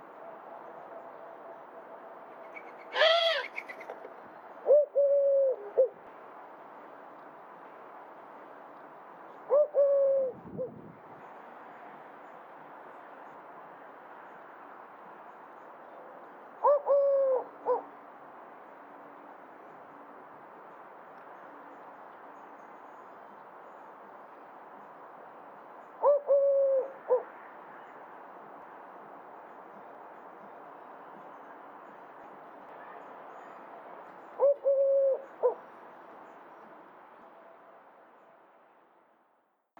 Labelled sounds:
Eurasian Collared Dove (Streptopelia decaocto)